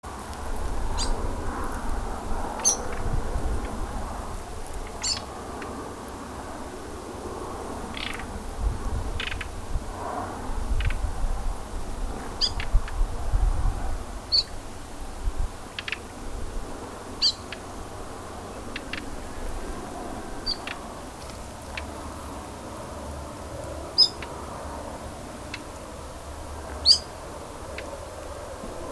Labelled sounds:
Thrush Nightingale (Luscinia luscinia)
- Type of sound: call
- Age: juvenile
- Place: Batyrevskiy rayon, Chuvash Republic, Russian Federation
- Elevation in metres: 150
- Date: 2014-07-22 05:00